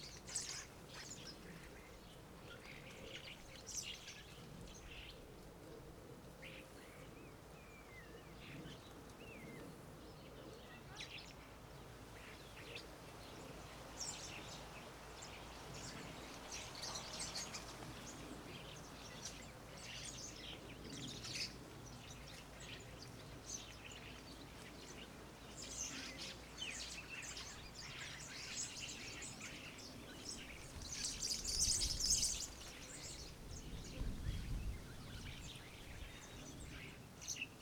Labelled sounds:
Common Starling (Sturnus vulgaris)
- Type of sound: call